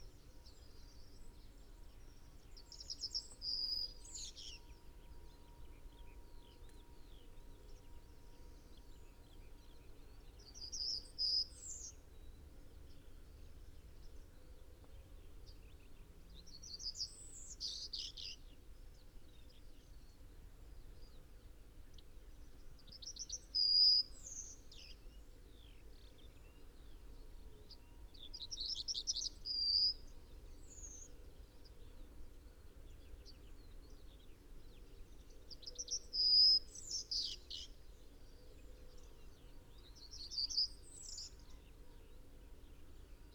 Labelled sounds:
Yellowhammer (Emberiza citrinella)
- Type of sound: song
- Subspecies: citrinella
- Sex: male
- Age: adult
- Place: Ryedale District (near Helperthorpe), North Yorkshire, England, United Kingdom
- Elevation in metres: 80
- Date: 2021-02-21 07:48